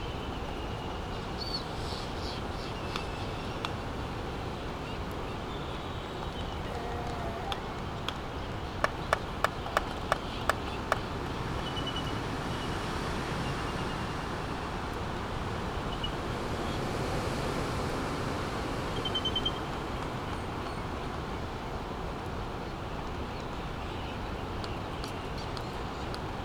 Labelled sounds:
Laysan Albatross (Phoebastria immutabilis)
- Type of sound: display